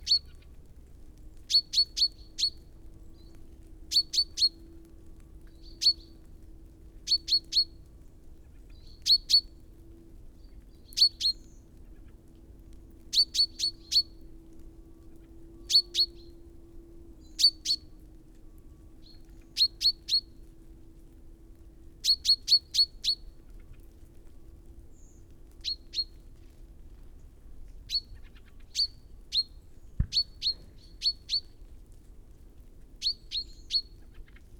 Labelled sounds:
Common Chaffinch (Fringilla coelebs)
- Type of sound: call